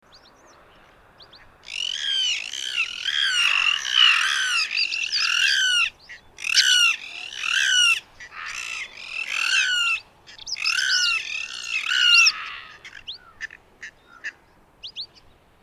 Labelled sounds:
Rouget's Rail (Rougetius rougetii)
- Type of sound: song
- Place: Sanetti Plateau, Ethiopia
- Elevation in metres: 4000
- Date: 2015-11-01 07:30
- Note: song duet from a pair of distant birds in somewhat open, short scrub just below treeline